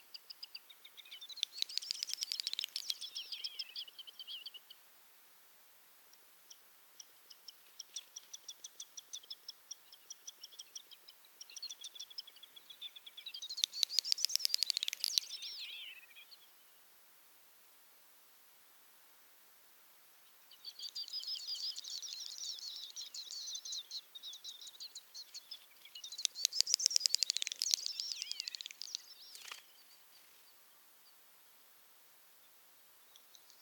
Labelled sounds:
Great Snipe (Gallinago media)
- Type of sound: song